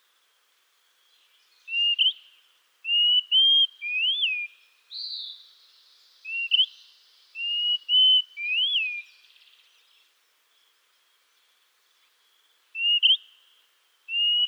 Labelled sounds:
Greater Pewee (Contopus pertinax)
- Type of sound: song